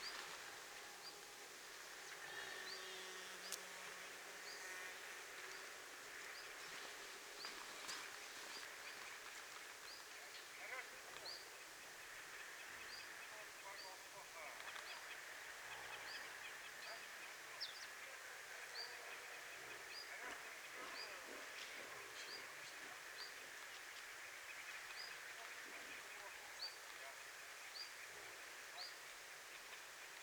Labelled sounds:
Red-flanked Bluetail (Tarsiger cyanurus)
- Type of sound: call, whistled call
- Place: Ikh-Uul, Zavkhan, Mongolia
- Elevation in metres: 2200
- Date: 2022-09-07 17:00